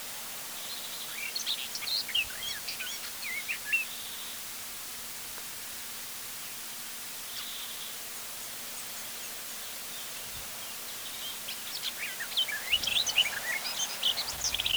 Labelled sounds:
Garden Warbler (Sylvia borin)
- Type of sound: song